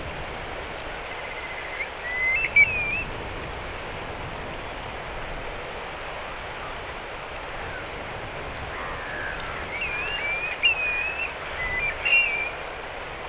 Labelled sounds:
Grey Plover (Pluvialis squatarola)
- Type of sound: call
- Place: Nordfriesland (near Vollerwiek), Schleswig-Holstein, Germany
- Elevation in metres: 0
- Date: 2023-08-26 21:00